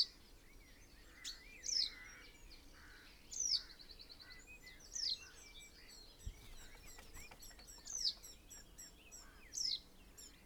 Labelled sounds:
Western Yellow Wagtail (Motacilla flava)